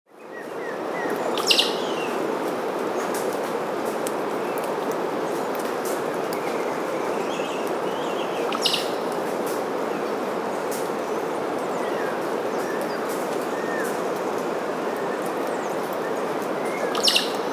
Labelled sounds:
Russet-backed Oropendola (Psarocolius angustifrons)
- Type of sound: call
- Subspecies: alfredi
- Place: Copalinga Lodge, Zamora, Zamora Chinchipe, Ecuador
- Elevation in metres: 950
- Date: 2014-04-26 08:30
- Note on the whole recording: El ave cambio el tono de su llamado en el segundo 00:59